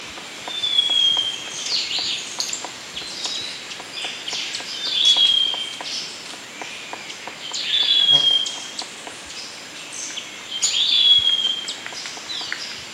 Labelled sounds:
Tawny-crowned Greenlet (Tunchiornis ochraceiceps)
- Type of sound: song
- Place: El Pauji road, Bolivar, Venezuela
- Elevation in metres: 750
- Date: 2002-07-31 10:00
- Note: ID certainty 100%. (Archiv. tape 156 side B track 43 seq. B)